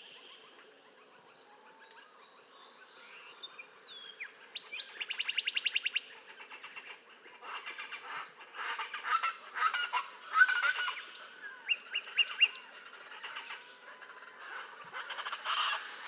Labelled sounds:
Rufous-bellied Chachalaca (Ortalis wagleri)